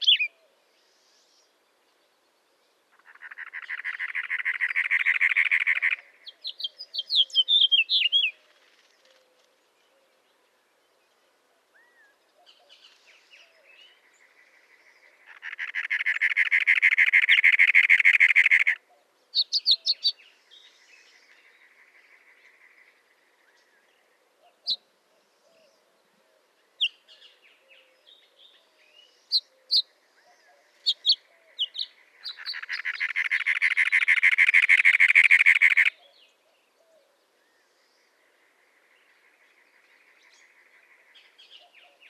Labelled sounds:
Cactus Wren (Campylorhynchus brunneicapillus)
- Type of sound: song